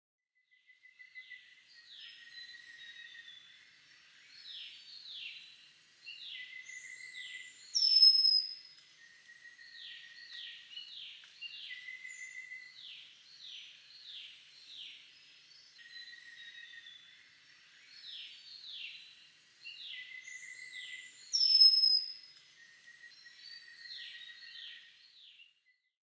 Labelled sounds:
Malayan Whistling Thrush (Myophonus robinsoni)